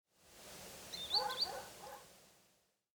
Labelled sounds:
Green Sandpiper (Tringa ochropus)
- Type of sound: nocturnal flight call
- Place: Cordes-sur-Ciel, Tarn, Occitanie, France
- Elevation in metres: 280
- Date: 2022-08-07 04:30
- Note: High-pass filtered. dc-r302 + clippy em272 + 30cm parabola